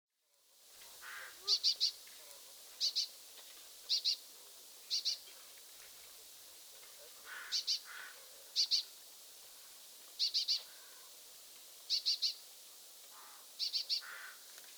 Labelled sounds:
Plain Mountain Finch (Leucosticte nemoricola)
- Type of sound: call
- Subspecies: altaica
- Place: Between Observatory and Kosmostansia, Ile-Alatau NP, Almaty, Kazakhstan
- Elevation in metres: 2700
- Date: 2013-07-16 05:00
- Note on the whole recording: Calls of foraging flock